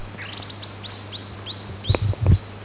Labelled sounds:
White-throated Jacamar (Brachygalba albogularis)
- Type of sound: song
- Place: Cocha Cashu Biological Station, Manu National Park, Peru
- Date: 2001-09-28
- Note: single song. Habitat: Evergreen lowland forest, Flood plain forest. Ref: CC11B668